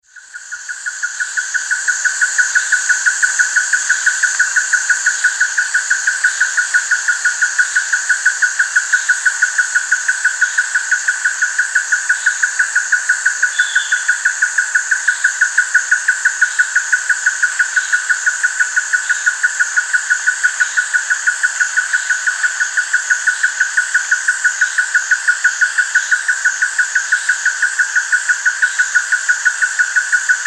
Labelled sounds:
Bornean Barbet (Psilopogon eximius)
- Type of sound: song
- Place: Danum Valley, Sabah, Borneo, Malaysia
- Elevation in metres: 280